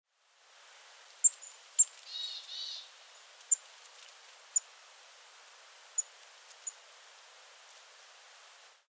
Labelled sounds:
Willow Tit (Poecile montanus)
- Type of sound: Contact call
- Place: Abisko National Park, Kiruna, Norrbottens län, Sweden
- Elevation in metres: 380
- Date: 2020-09-30